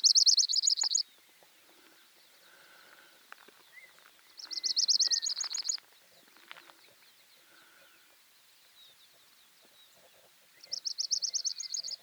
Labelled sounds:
Ochre-breasted Pipit (Anthus nattereri)
- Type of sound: song